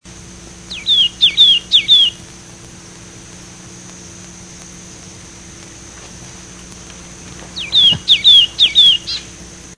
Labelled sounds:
Grey-eyed Greenlet (Hylophilus amaurocephalus)
- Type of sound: song
- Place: Serra da Passira, Passira, Pernambuco, Brazil
- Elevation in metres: 390
- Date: 2006-08-06 06:15